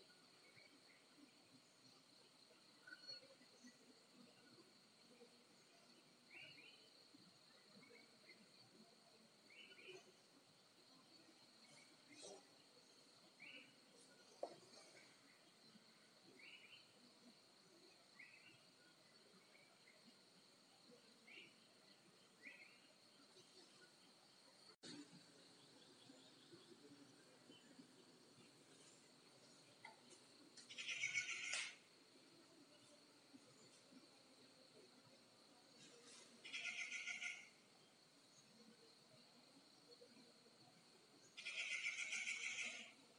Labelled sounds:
Rufous Treepie (Dendrocitta vagabunda)
- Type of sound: song